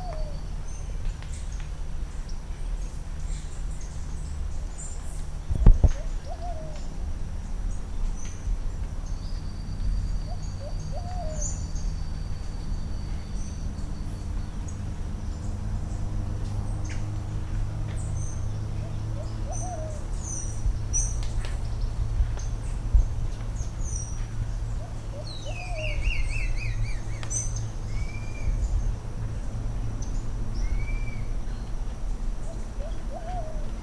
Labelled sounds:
Brown-billed Scythebill (Campylorhamphus pusillus)